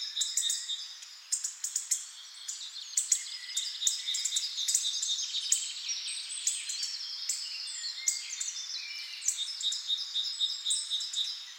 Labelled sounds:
Hawfinch (Coccothraustes coccothraustes)